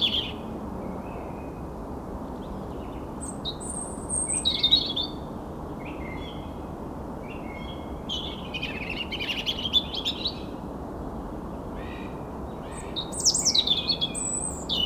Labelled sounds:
European Robin (Erithacus rubecula)
- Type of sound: song